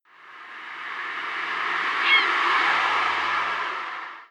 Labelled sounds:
Grey Heron (Ardea cinerea)
- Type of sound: flight call
- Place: Tychy Hetmańska (near Tychy), Tychy, śląskie, Poland
- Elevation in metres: 260
- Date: 2019-03-28 22:30